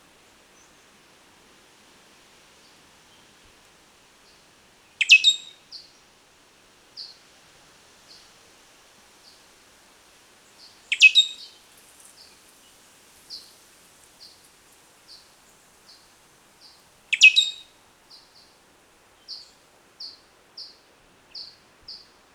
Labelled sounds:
Crescent Honeyeater (Phylidonyris pyrrhopterus)
- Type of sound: call